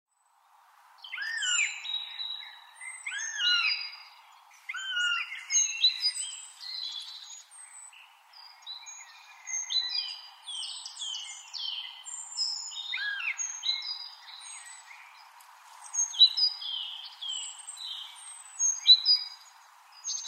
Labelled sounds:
Eurasian Jay (Garrulus glandarius)
- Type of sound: call, song
- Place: Duinauwe, Wassenaar, ZH, Netherlands
- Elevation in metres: 2
- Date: 2011-03-27 08:10
- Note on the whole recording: Really loud 'singing' from the top of a tall tree. Originally uploaded as #92520. [52.133, 4.377 - ulrp 140223]